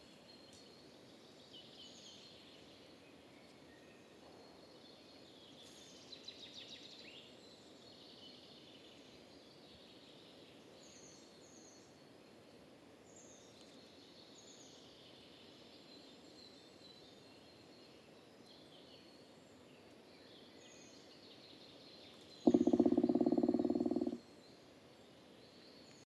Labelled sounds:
Black Woodpecker (Dryocopus martius)
- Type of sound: drumming